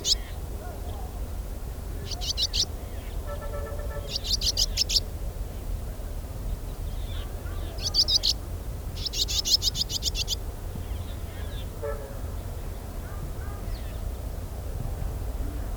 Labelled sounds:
Ethiopian Swallow (Hirundo aethiopica)
- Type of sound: call